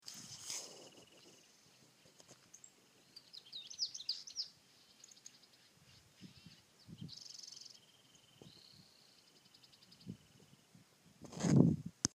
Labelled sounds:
Bell's Sparrow (Artemisiospiza belli)
- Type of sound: song
- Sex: male
- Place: Blue Ridge Road between mile markers 7.1 and 7.2, Solano County, California, United States
- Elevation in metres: 750
- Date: 2016-03-22 07:30
- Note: Bell's Sparrow pair reported between mile markers 7.1 and 7.2 on Blue Ridge Road in Mix Canyon. The habitat was chamise and manzanita chaparral mixed with oak woodland. Male sparrow immediately perched high and visible in shrub when playback was called and began singing. Female hid in shrub nearby. All bird species were singing in the early morning chorus (Wrentits, Spotted Towhees and California Thrashers most prominent). Weather was sunny, clear with a light breeze